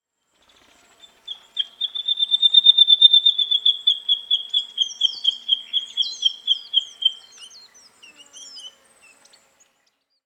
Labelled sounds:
White-browed Treecreeper (Climacteris affinis)
- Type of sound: song
- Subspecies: affinis
- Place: Bowra Station, near Cunnamulla, Queensland, Australia
- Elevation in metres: 200
- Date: 2015-10-14 09:00